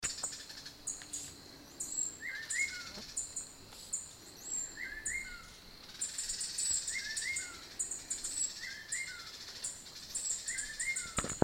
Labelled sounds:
White-breasted Wood Wren (Henicorhina leucosticta)
- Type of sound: song
- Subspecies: tropaea
- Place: Parque Nacional La Muralla, Olancho, Honduras
- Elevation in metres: 900
- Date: 2015-08-09 08:30